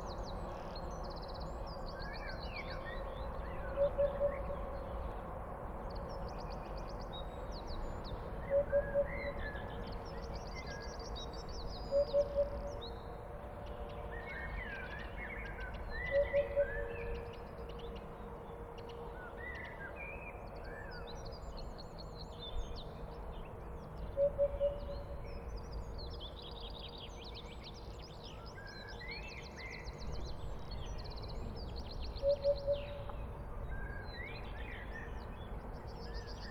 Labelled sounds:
Eurasian Hoopoe (Upupa epops)
- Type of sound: song